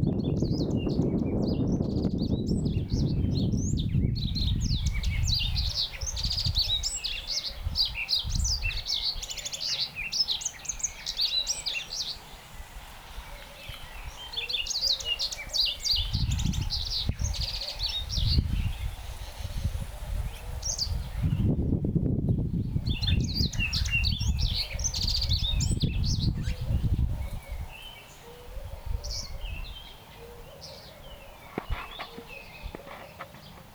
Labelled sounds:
Yellow Canary (Crithagra flaviventris)
- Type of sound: song